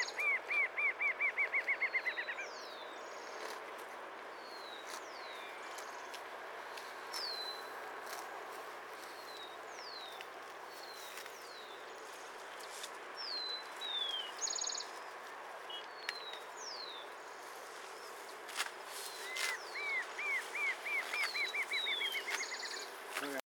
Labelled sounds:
Rufous-capped Antshrike (Thamnophilus ruficapillus)
- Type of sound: song